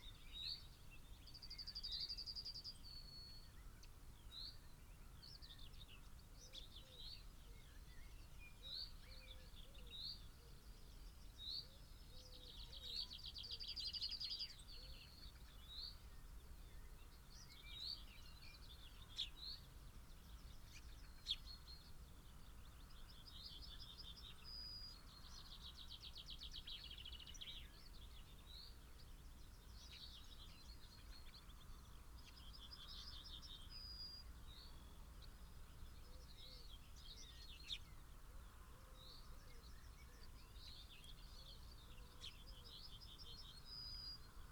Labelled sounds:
Common Whitethroat (Curruca communis)
- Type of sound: song